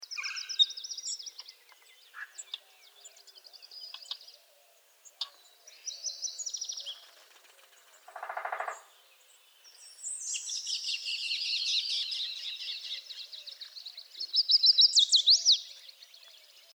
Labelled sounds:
Abert's Towhee (Melozone aberti)
- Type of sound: call, duet, interaction duet
- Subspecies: aberti
- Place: Las Cienegas National Conservation Area (Empire Gulch), Pima County, Arizona, United States
- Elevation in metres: 1400
- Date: 2020-05-15 06:33